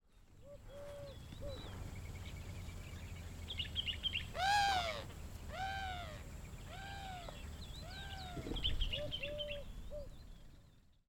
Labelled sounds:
Eurasian Collared Dove (Streptopelia decaocto)
- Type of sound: flight call
- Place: Lulu Island, Abu Dhabi, United Arab Emirates
- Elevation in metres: 0
- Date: 2020-12-05 10:30
- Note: Flight call from bird right overhead at reedbed on edge of lake. Timing approximate